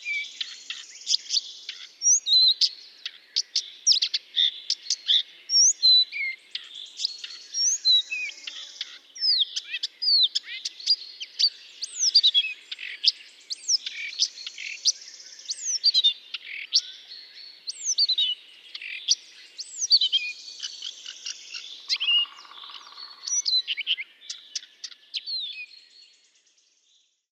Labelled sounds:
Blyth's Reed Warbler (Acrocephalus dumetorum)
- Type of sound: song